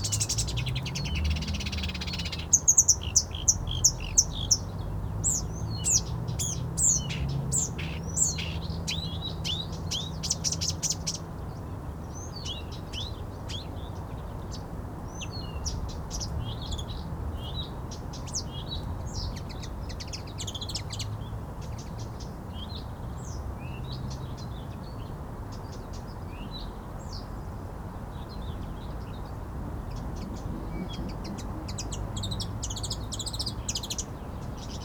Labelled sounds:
Marsh Warbler (Acrocephalus palustris)
- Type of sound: song